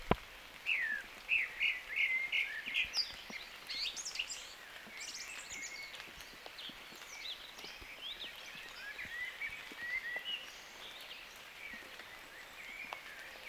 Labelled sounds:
Song Thrush (Turdus philomelos)
- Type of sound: song
- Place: Wierzbówka, Jelenia Góra, Dolnośląskie, Poland
- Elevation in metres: 340
- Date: 2020-06-29 10:59
- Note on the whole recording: Comments: None. Recording modifications: No edits. Recorded using Olympus LS-P1. Habitat (inc. vegetation and level): A path with forest on one, and fields on the other side. Bird singing from the top of a dead tree. Behaviour: Singing while perched. Sex (with ID cues): None. Weather and other conditions: Rainy morning. Comments on other birds: Common blackbird singing and common wood pigeon cooing throughout. Occasional coos or song of collared doves, or yellowhammers respectively